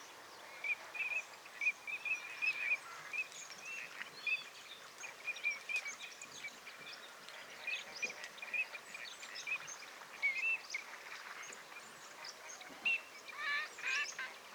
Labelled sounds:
Eurasian Teal (Anas crecca)
- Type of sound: call
- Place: Saulgé, Vienne, Aquitaine-Limousin-Poitou-Charentes, France
- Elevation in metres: 130
- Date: 2021-01-17 09:00